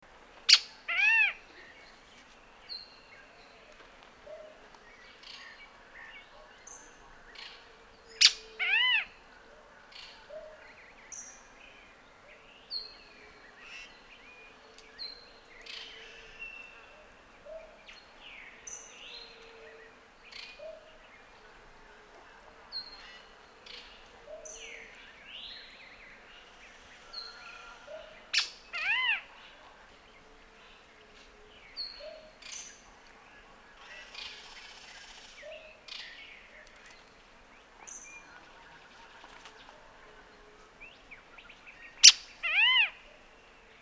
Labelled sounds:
Squirrel Cuckoo (Piaya cayana)
- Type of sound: call
- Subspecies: mexicana
- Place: Panuco Road, Sinaloa, Mexico
- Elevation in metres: 650
- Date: 2015-06-01 15:30
- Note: natural vocalization; calls from a bird perched high in a tall tree in dense thorn forest